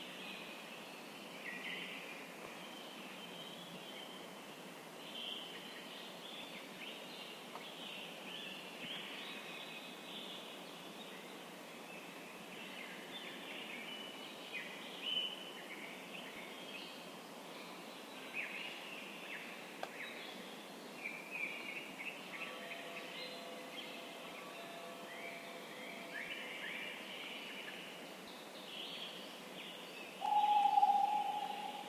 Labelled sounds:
Tawny Owl (Strix aluco)
- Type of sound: song